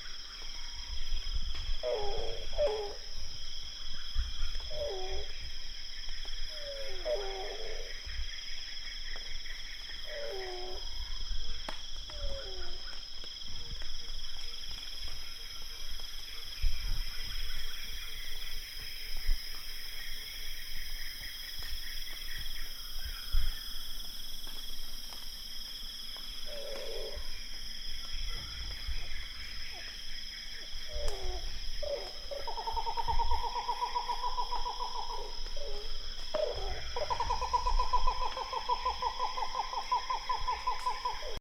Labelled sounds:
Great Blue Turaco (Corythaeola cristata)